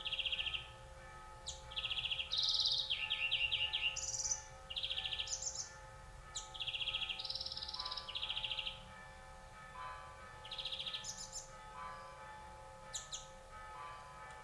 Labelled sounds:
European Greenfinch (Chloris chloris)
- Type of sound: song